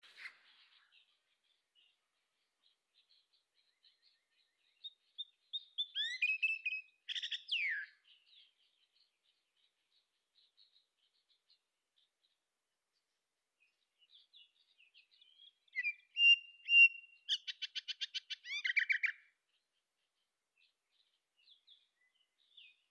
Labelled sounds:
Chinese Blackbird (Turdus mandarinus)
- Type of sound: song
- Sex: male
- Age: adult
- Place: Luojing Water Conservation Forest, Shanghai, China
- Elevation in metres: 0
- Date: 2020-05-16 11:01